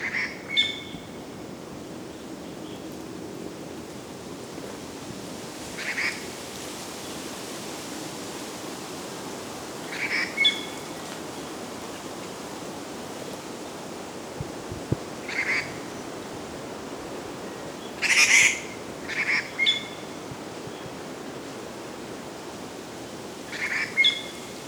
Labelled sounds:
Grey Treepie (Dendrocitta formosae)
- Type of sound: song
- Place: Longteng Bridge, Sanyi Township, Miaoli County, Taiwan
- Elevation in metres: 280
- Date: 2018-03-22 16:54